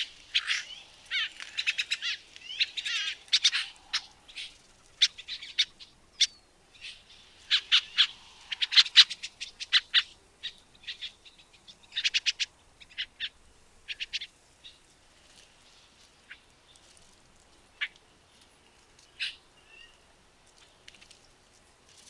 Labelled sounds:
Tricolored Blackbird (Agelaius tricolor)
- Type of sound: call